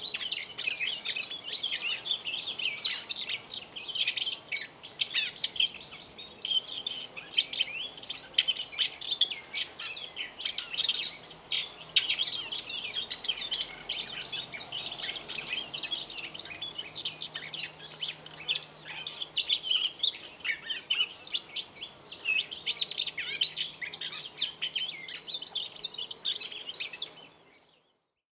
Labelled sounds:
Eurasian Blackcap (Sylvia atricapilla)
- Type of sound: subsong